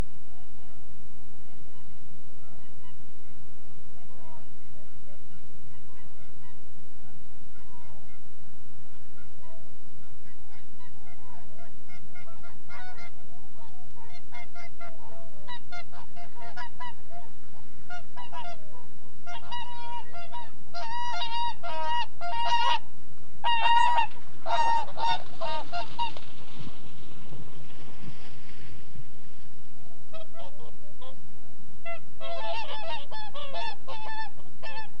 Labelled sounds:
Whooper Swan (Cygnus cygnus)
- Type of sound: nocturnal flight call
- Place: Carne, Wexford, County Wexford, Ireland
- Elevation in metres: 0
- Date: 2022-12-07 02:00